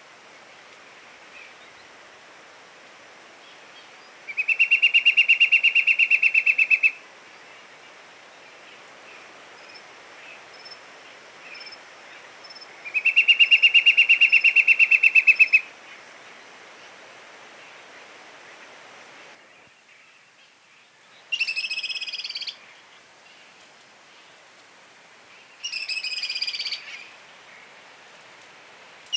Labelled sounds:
Western Fire-eye (Pyriglena maura)